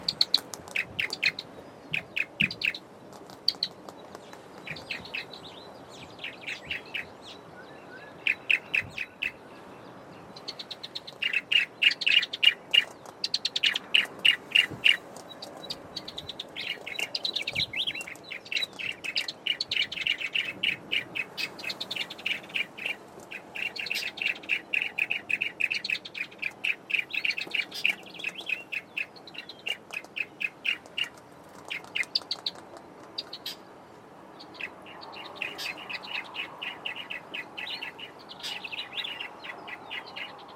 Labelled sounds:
Bar-throated Apalis (Apalis thoracica)
- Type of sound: call
- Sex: female, male
- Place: Grahamstown, Western District, Eastern Cape, South Africa
- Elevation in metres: 600
- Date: 2017-11-07 08:30
- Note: At least 3 apalises seen flitting through Acacia Karoo trees and the male and female can be heard in this clip, as well as bill snapping. There might have been a territorial dispute because they moved off to a further bush towards the end of the clip